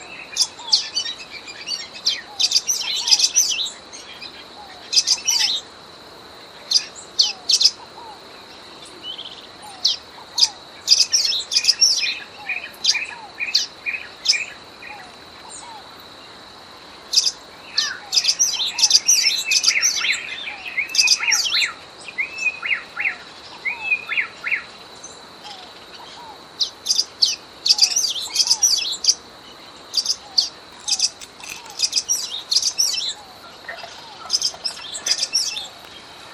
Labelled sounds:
Common Waxbill (Estrilda astrild)
- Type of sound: song